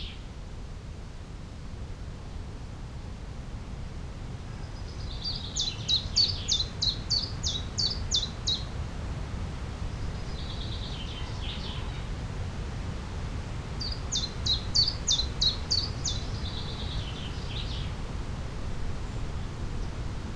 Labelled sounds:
Common Chiffchaff (Phylloscopus collybita)
- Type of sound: song